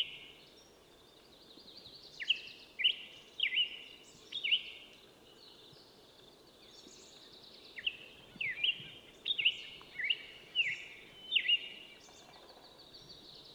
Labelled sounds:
Hepatic Tanager (Piranga hepatica)
- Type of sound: song